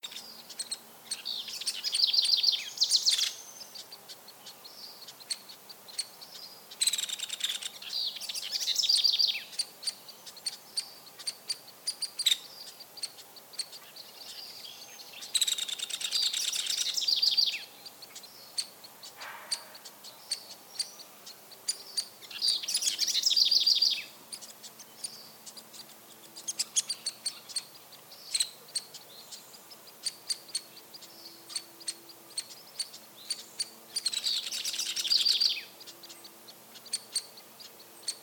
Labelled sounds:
Nuttall's Woodpecker (Dryobates nuttallii)
- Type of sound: begging call, call
- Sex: female, male
- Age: adult, nestling
- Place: Babel Slough, Yolo County, California, United States
- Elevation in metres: 10
- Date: 2020-05-25 07:30
- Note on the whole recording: pair feeding young at nest hole